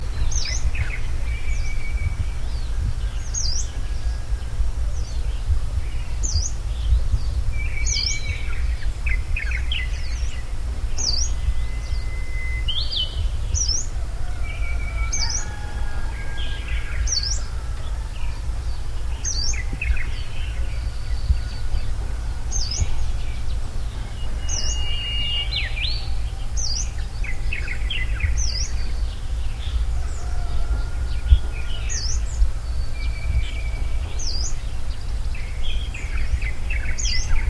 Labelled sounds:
Yellow-browed Warbler (Phylloscopus inornatus)
- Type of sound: call
- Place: Guangxi province, Yizhou, Beishanzhen, Shanli, China
- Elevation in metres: 240
- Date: 2011-04-17